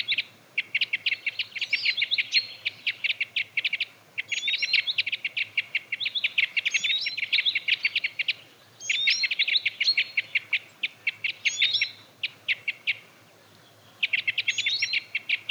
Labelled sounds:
Parrot Crossbill (Loxia pytyopsittacus)
- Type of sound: excitement call